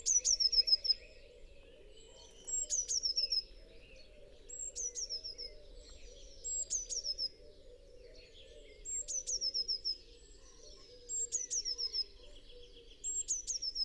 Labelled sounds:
Eurasian Blue Tit (Cyanistes caeruleus)
- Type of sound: song
- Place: Ryedale District (near Helperthorpe), North Yorkshire, England, United Kingdom
- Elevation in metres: 80
- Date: 2016-05-04 05:15
- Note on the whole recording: Blue tit song ... not filtered ... parabolic ... background noise